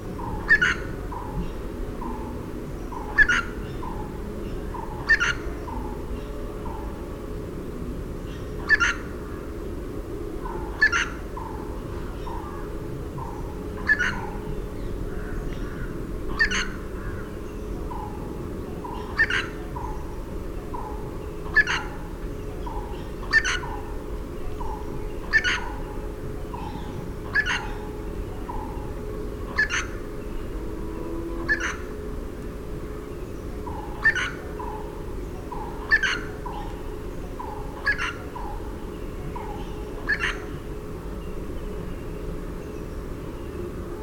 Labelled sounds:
Grey Treepie (Dendrocitta formosae)
- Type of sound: call